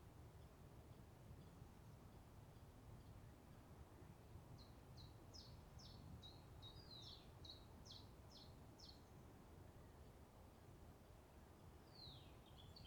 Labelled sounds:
Common Chiffchaff (Phylloscopus collybita)